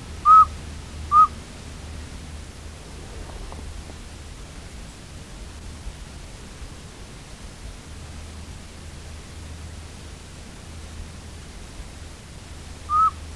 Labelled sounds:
Yungas Pygmy Owl (Glaucidium bolivianum)
- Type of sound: song